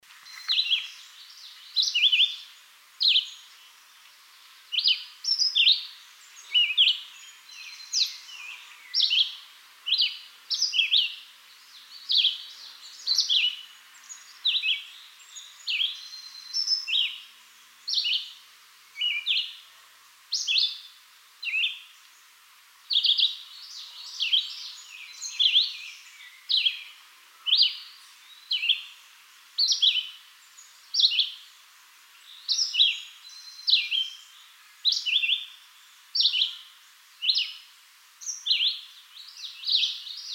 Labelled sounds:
Red-eyed Vireo (Vireo olivaceus)
- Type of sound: song
- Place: Paint Creek Trail--Dutton to Silver Bell, Oakland County, Michigan, United States
- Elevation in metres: 240
- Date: 2016-06-09 11:30